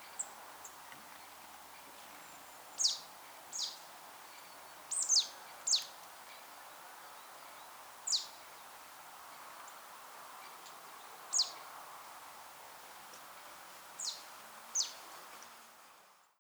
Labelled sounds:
Marsh Tit (Poecile palustris)
- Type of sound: call